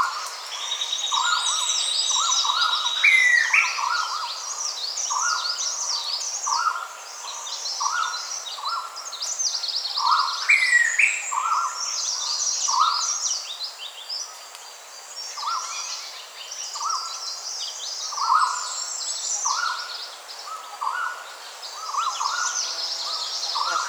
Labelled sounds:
Blue Pitta (Hydrornis cyaneus)
- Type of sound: song